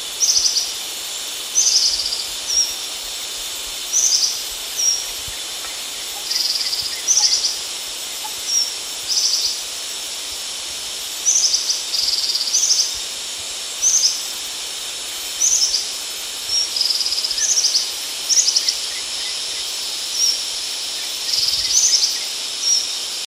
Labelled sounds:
Bar-winged Flycatcher-shrike (Hemipus picatus)
- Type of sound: song